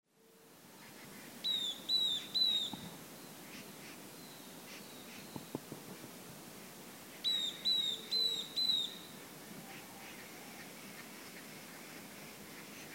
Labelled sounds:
Southern Beardless Tyrannulet (Camptostoma obsoletum)
- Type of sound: song
- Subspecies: sclateri
- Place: Reserva Natural La Ceiba (Zapotillo - Loja) Cabeza de Toro, Ecuador
- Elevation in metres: 460
- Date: 2014-09-05 06:30